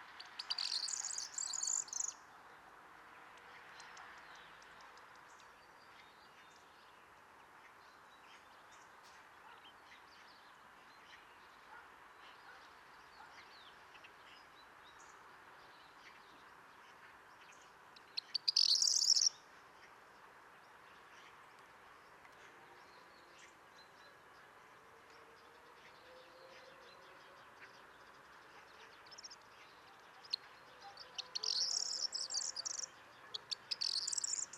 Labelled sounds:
Corn Bunting (Emberiza calandra)